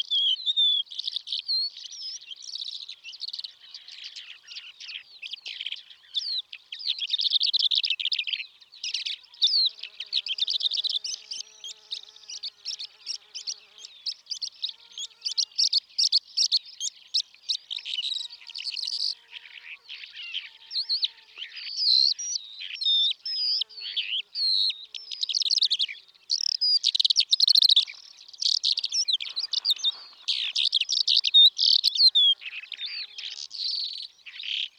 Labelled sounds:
Calandra Lark (Melanocorypha calandra)
- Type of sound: song